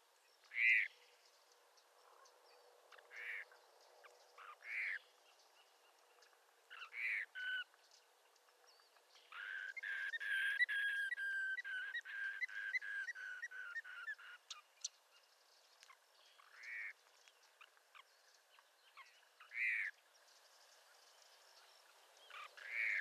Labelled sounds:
Cassin's Kingbird (Tyrannus vociferans)